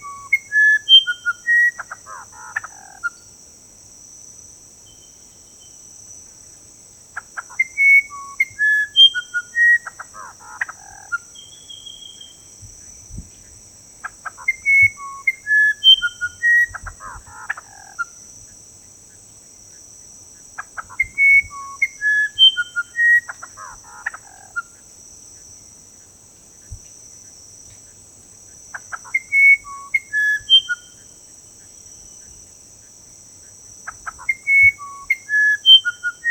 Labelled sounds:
Musician Wren (Cyphorhinus arada)
- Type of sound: song